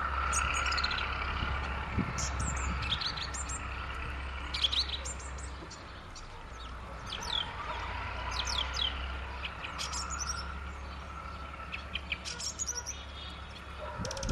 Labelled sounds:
Song Thrush (Turdus philomelos)
- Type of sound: song